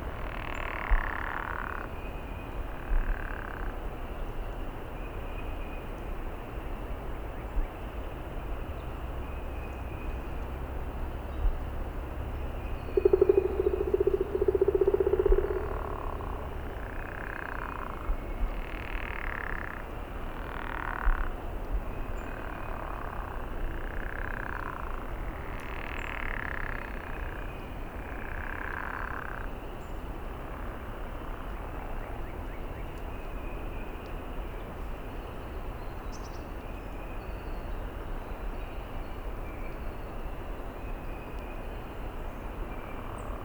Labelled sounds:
Pickerel Frog (Lithobates palustris)
- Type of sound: advertisement call